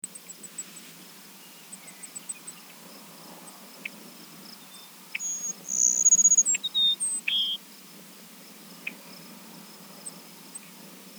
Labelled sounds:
Cassin's Sparrow (Peucaea cassinii)
- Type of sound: call, song
- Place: Co Rd 18, Las Animas, Bent County, Colorado, United States
- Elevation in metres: 1200
- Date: 2017-06-03 17:05